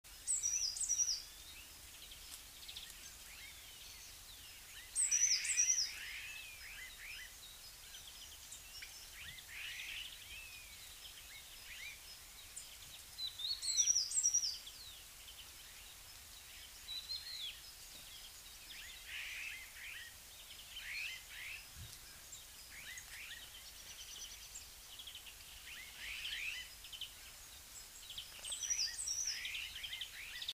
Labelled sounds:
Eurasian Blue Tit (Cyanistes caeruleus)
- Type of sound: call, song
- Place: arroyo algarbe, hinojos, huelva, andalucía, Spain
- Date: 2016-01-14